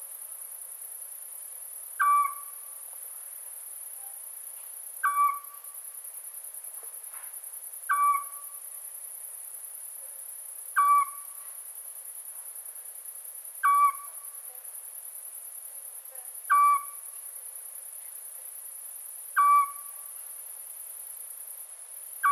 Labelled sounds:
Eurasian Scops Owl (Otus scops)
- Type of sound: song